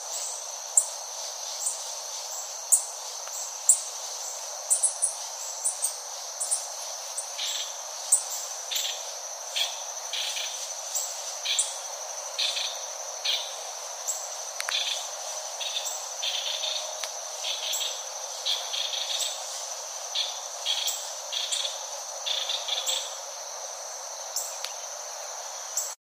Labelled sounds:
Carolina Wren (Thryothorus ludovicianus)
- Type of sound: alarm call
- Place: Dover, Kent County, Delaware, United States
- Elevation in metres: 10
- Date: 2016-08-30 07:30